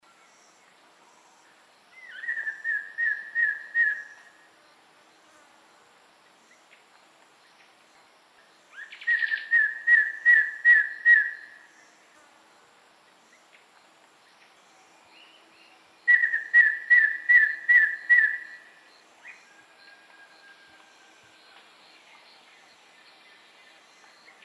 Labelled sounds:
Goeldi's Antbird (Percnostola goeldii)
- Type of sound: song
- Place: Rio Chandless, Parque Estadual Chandless, Manoel Urbano, Acre, Brazil
- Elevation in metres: 200
- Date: 2008-02-17 11:10
- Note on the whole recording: DCB 603-8